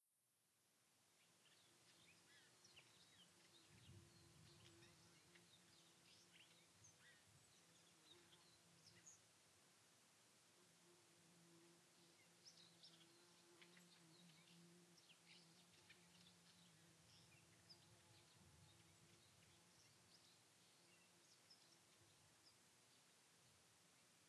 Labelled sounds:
Northern Wheatear (Oenanthe oenanthe)
- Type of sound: song
- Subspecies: oenanthe
- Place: Yukon, Unorganized, Yukon, Yukon Territory, Canada
- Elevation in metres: 1600
- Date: 2017-05-31 23:15